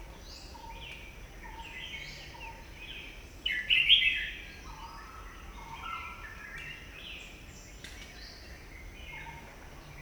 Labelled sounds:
Red-whiskered Bulbul (Pycnonotus jocosus)
- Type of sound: song